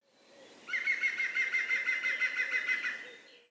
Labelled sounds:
European Green Woodpecker (Picus viridis)
- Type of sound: song
- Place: Causses du Quercy Natural Regional Park (near Caniac-du-Causse), Lot, Occitanie, France
- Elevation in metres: 340
- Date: 2021-04-18 08:00